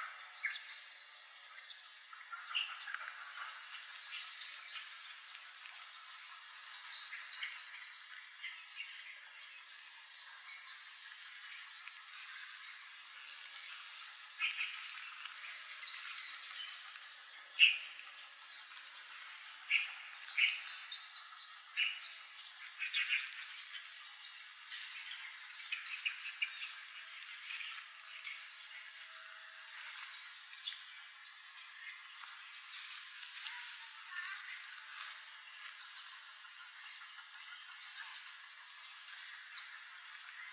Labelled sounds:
Eyebrowed Thrush (Turdus obscurus)